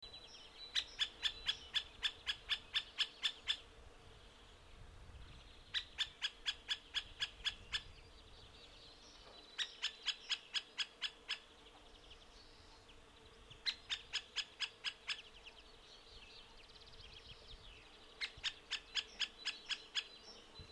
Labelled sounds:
Middle Spotted Woodpecker (Dendrocoptes medius)
- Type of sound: call
- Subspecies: medius
- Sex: male
- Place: Noszvaj, Hungary
- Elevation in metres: 300
- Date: 2014-03-31 10:00
- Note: No modifications or editing done to recording. Bird in willow tree in parkland. Adult male. Fine spring day. Several individuals calling, this one grabbed when nearby chainsaw was paused!